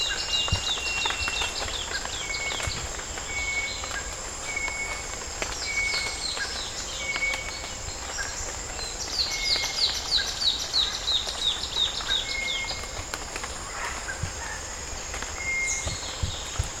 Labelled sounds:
Spot-backed Antbird (Hylophylax naevius)
- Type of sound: song